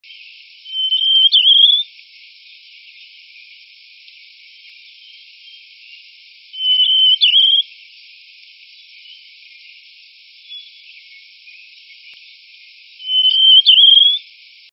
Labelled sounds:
Grey Tit-Flycatcher (Myioparus plumbeus)
- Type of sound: song
- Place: Paraa, Murchinson Falls National Park, NW Uganda, Uganda
- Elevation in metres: 800
- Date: 2011-07-12 18:06
- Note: Calling from the crown of a 5m acacia in an acacia thicket at Paraa